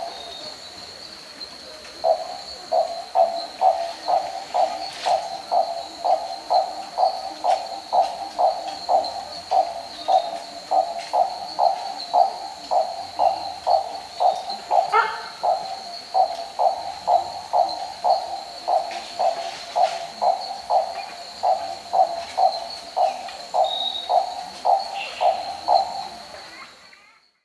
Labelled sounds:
Large-tailed Nightjar (Caprimulgus macrurus)
- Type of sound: song